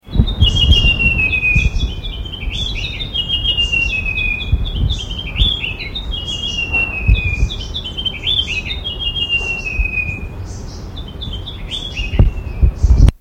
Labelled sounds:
Russet-crowned Warbler (Myiothlypis coronata)
- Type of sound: song
- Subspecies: orientalis
- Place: Mindo area, Ecuador
- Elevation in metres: 1800
- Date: 1999-10-03 09:30